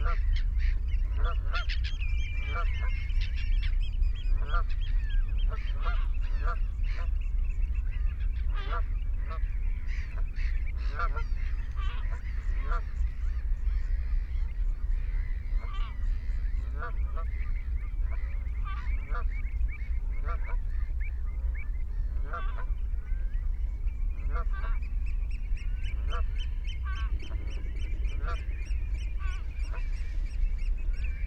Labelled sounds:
Black-headed Gull (Chroicocephalus ridibundus)